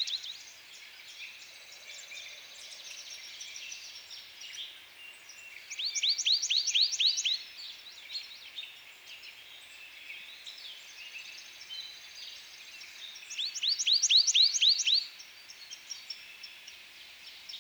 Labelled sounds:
American Goldfinch (Spinus tristis)
- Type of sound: song